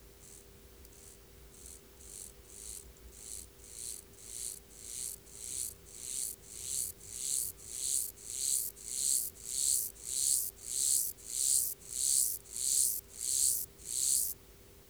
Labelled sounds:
Mottled Grasshopper (Myrmeleotettix maculatus)